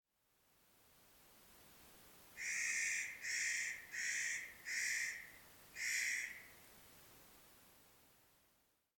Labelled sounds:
Spotted Nutcracker (Nucifraga caryocatactes)
- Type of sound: call
- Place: Gmina Dubeninki (near Czarnowo Średnie), gołdapski, Warmińsko-Mazurskie, Poland
- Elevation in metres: 190
- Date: 2021-10-10 16:00
- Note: Temperate mixed forest. Autonomous recorder